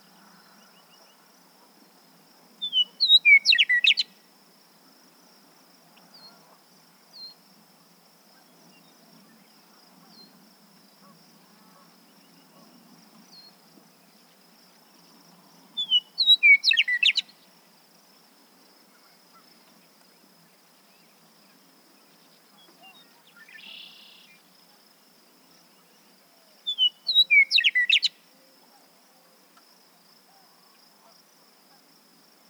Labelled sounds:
Western Meadowlark (Sturnella neglecta)
- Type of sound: song